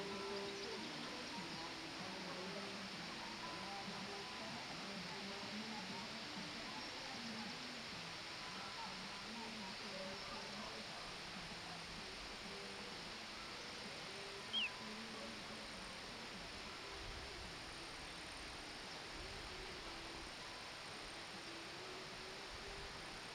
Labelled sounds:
Little Ringed Plover (Charadrius dubius)
- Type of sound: call